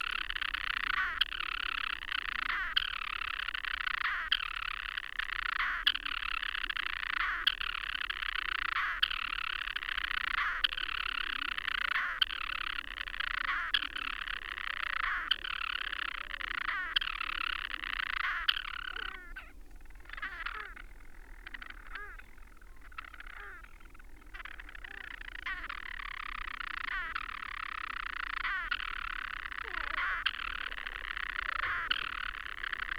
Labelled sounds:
European Storm Petrel (Hydrobates pelagicus)
- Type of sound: song